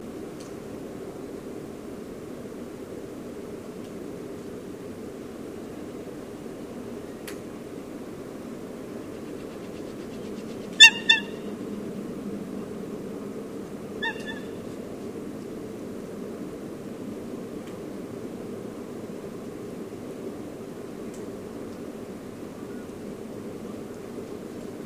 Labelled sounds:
Eurasian Coot (Fulica atra)
- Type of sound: call, nocturnal flight call
- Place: Driel, Overbetuwe, Gelderland, Netherlands
- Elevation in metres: 10
- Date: 2018-04-16 03:05